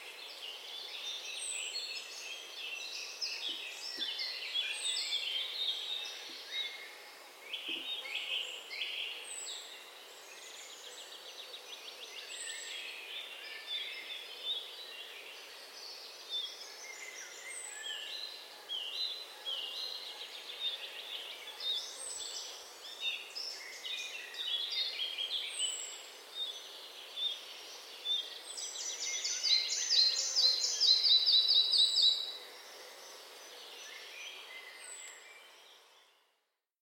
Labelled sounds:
Red-breasted Flycatcher (Ficedula parva)